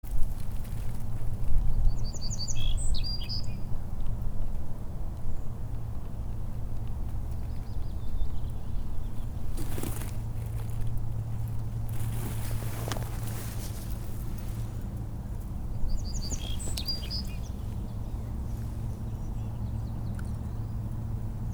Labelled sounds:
Little Bunting (Emberiza pusilla)
- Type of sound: song
- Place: Noyabrsk, Gorod Noyabr'sk, Yamalo-Nenetskiy, Russian Federation
- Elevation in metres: 90
- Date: 2018-06-01 18:30